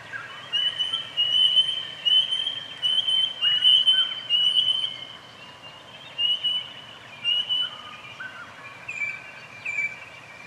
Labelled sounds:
Noisy Miner (Manorina melanocephala)
- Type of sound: dawn song